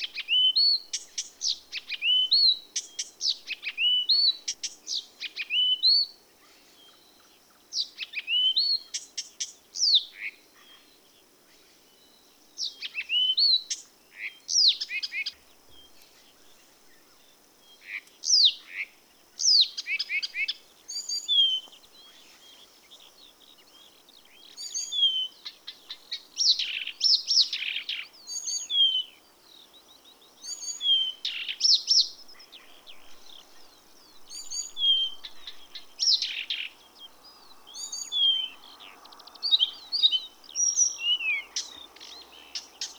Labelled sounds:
Blyth's Reed Warbler (Acrocephalus dumetorum)